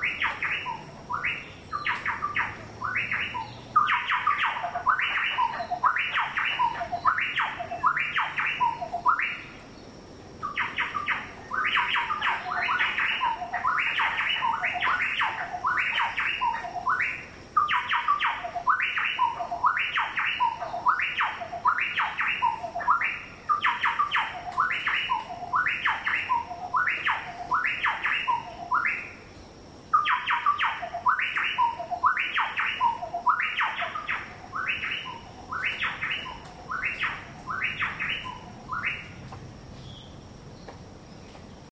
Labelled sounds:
Chowchilla (Orthonyx spaldingii)
- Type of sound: call